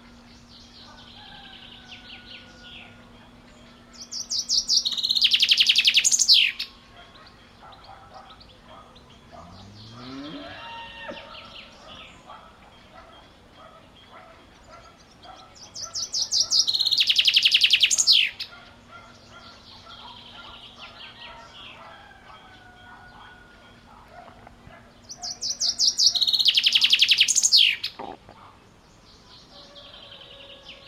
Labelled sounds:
Common Chaffinch (Fringilla coelebs)
- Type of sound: song